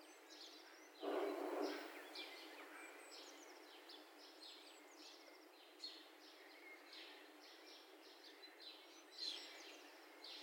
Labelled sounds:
House Sparrow (Passer domesticus)